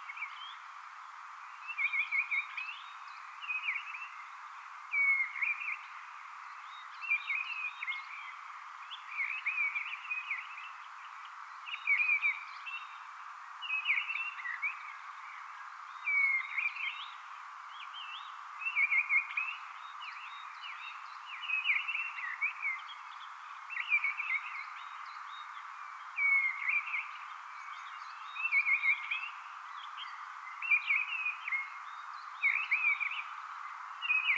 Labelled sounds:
Mistle Thrush (Turdus viscivorus)